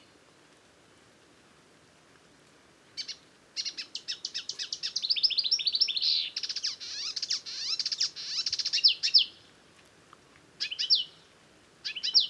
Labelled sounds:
Marsh Warbler (Acrocephalus palustris)
- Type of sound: song